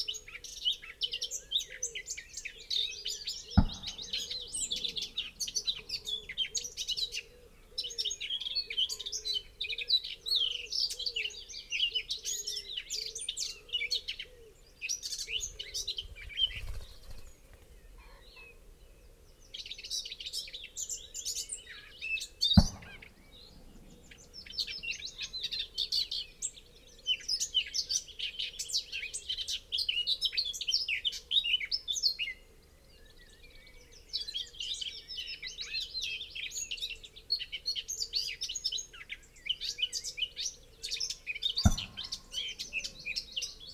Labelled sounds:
Eurasian Blackcap (Sylvia atricapilla)
- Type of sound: song